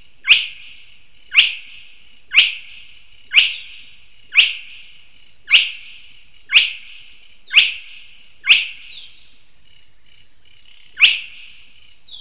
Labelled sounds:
Spotted Crake (Porzana porzana)
- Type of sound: song